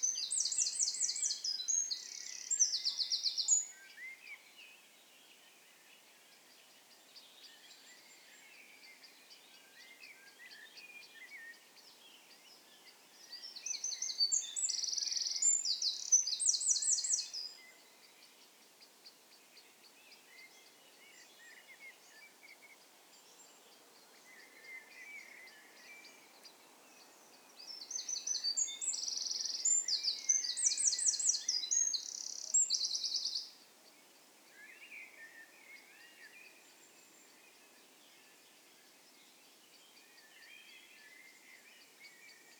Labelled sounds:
Eurasian Wren (Troglodytes troglodytes)
- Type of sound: song